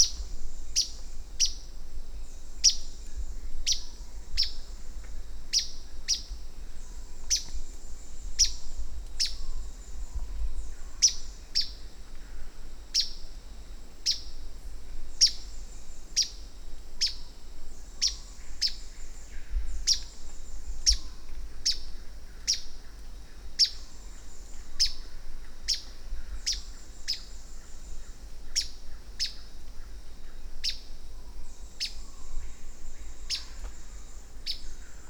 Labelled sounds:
Short-billed Leaftosser (Sclerurus rufigularis)
- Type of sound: call
- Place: Reserva Biologica do Gurupi, Brazil
- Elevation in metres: 190
- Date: 2013-07-16 09:00